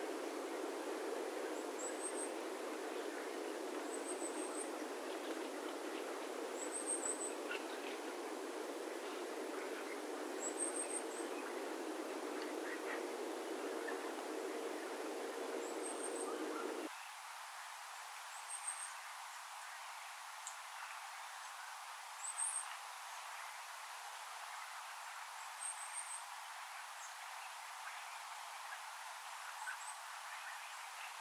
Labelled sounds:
Goldcrest (Regulus regulus)
- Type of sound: call